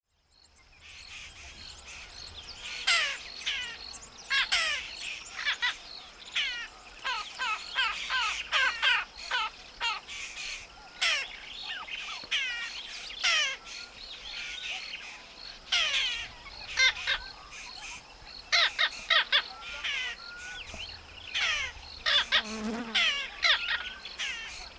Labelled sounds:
Stresemann's Bushcrow (Zavattariornis stresemanni)
- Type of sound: call
- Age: juvenile
- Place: Dida Tuyura, Yabello Wildlife Sanctuary, Ethiopia
- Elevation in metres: 1500
- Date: 2013-05-21 17:00
- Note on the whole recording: Chick chattering, fighting and contact calls. As referenced in- -Bladon, A.J., Jones, S.E.I., Collar, N.J., Dellelegn, Y., Donald, P.F., Gedeon, K., Green, R.E., Spottiswoode, C.N., Töpfer, T. & Wondafrash, W. (2016) Further notes on the natural history of the Ethiopian Bush-crow Zavattariornis stresemanni. Bull. African Bird Club